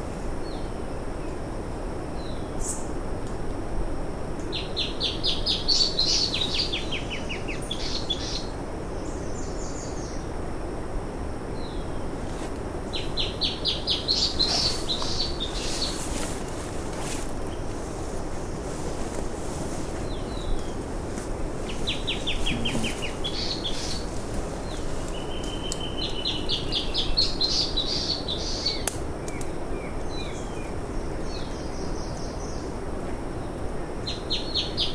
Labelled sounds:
East Andean Antbird (Drymophila caudata)
- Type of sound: song